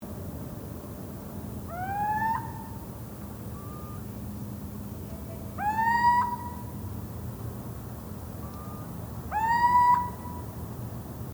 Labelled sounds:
Little Owl (Athene noctua)
- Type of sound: call, song
- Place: Driel, Overbetuwe, Gelderland, Netherlands
- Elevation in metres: 10
- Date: 2020-04-18 23:30